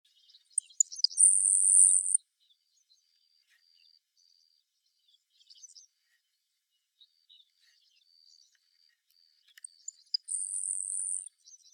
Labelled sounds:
Grasshopper Sparrow (Ammodramus savannarum)
- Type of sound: song
- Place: Tallgrass Prairie Preserve, Pawhuska, Oklahoma, United States
- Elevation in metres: 300
- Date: 2023-05-08 09:29